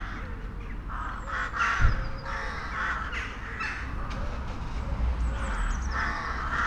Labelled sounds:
Rook (Corvus frugilegus)
- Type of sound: call, flight call
- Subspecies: frugilegus
- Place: The Grove (near Bamburgh), Northumberland, England, United Kingdom
- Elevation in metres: 30
- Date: 2024-02-22 07:40